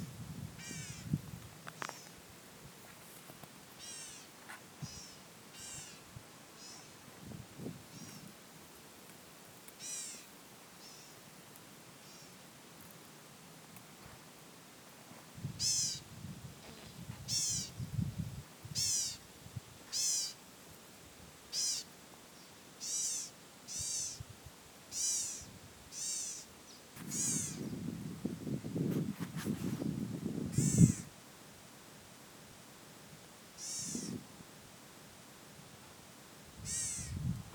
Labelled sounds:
Black-capped Gnatcatcher (Polioptila nigriceps)
- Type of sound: call